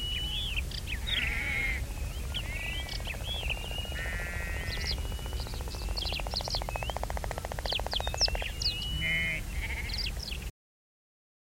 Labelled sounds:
Eastern Clapper Lark (Mirafra fasciolata)
- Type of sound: flight call